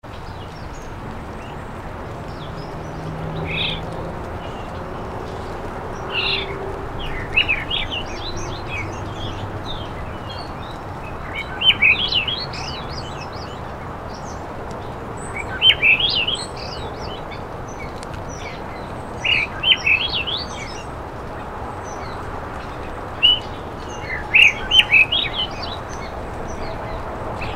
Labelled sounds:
Swainson's Thrush (Catharus ustulatus)
- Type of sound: call, song
- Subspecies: appalachiensis
- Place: Sharp's Ridge Memorial Park, Knoxville, Tennessee, United States
- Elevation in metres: 400
- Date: 2012-05-13